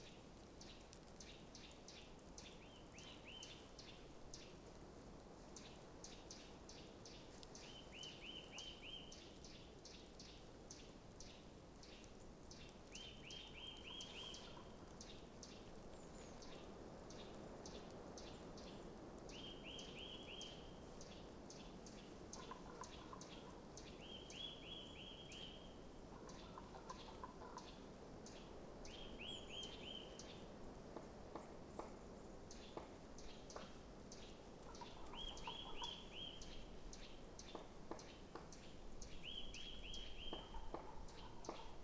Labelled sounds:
Eurasian Nuthatch (Sitta europaea)
- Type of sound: song